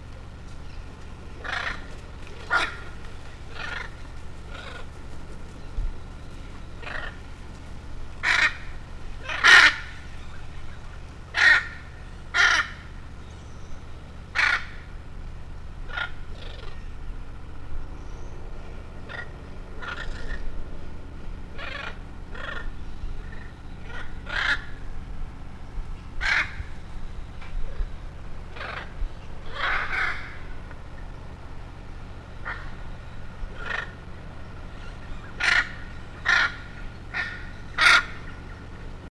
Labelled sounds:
Hyacinth Macaw (Anodorhynchus hyacinthinus)
- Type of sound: call